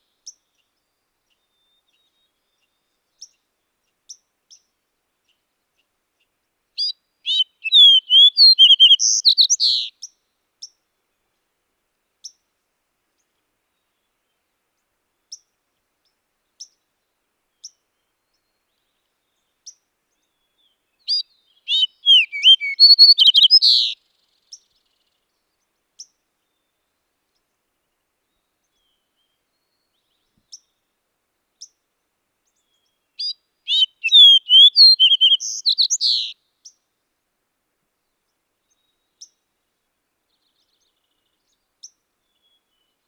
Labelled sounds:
Slate-colored Fox Sparrow (Passerella schistacea)